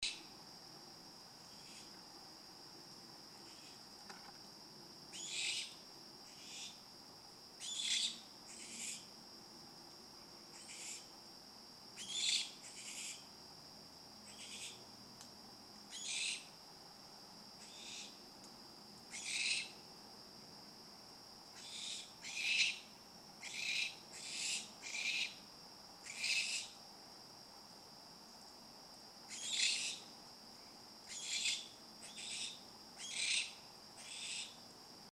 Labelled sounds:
American Barn Owl (Tyto furcata)
- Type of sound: call
- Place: Edgartown, Dukes County, Massachusetts, United States
- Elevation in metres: 0
- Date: 2014-07-30 20:00
- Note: Mating pair of Barn Owls, vocalizing in nest box just before leaving at dusk